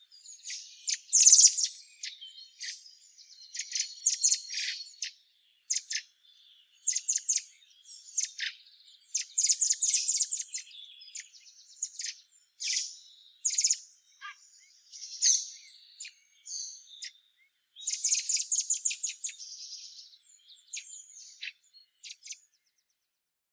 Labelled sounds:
Common Blackbird (Turdus merula)
- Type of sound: calls of fledglings